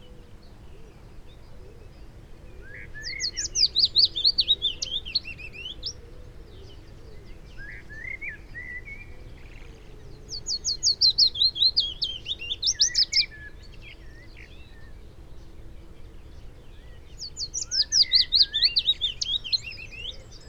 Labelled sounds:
Willow Warbler (Phylloscopus trochilus)
- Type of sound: song